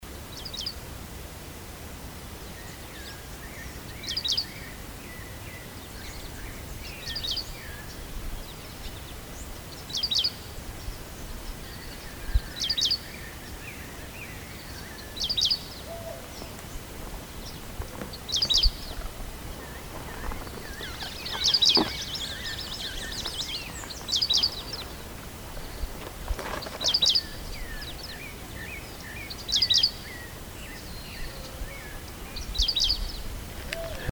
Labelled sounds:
Wedge-tailed Grass Finch (Emberizoides herbicola)
- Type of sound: song
- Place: Puerto Lopez, Meta, Colombia
- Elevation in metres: 170
- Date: 2013-03-04 10:00